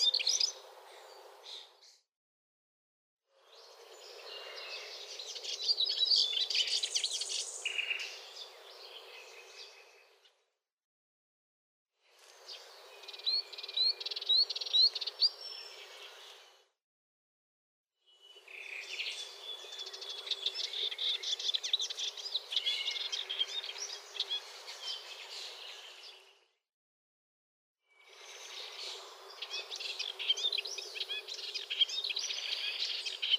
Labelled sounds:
Melodious Warbler (Hippolais polyglotta)
- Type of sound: song